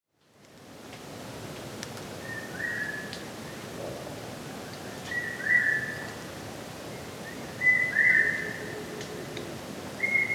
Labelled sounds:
Large Hawk-Cuckoo (Hierococcyx sparverioides)
- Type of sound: song
- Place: Shivapuri National Park, Kathmandu, Bagmati Province, Nepal
- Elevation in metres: 2400
- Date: 2023-03-14 04:00